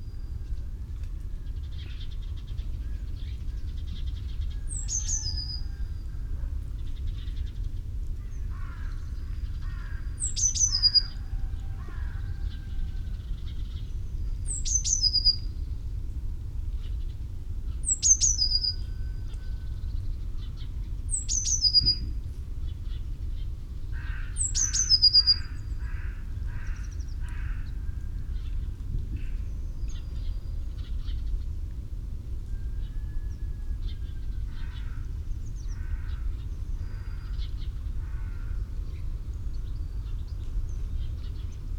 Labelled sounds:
Eurasian Blue Tit (Cyanistes caeruleus)
- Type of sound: call